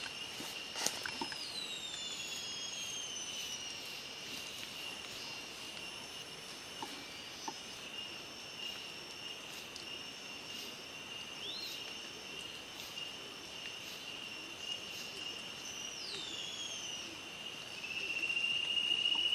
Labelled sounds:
Sharpbill (Oxyruncus cristatus)
- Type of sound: song
- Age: adult
- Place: Fazenda São Miguel, Itajá, Goiás, Brazil
- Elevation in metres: 550
- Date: 2023-10-21 8:08
- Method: in the hand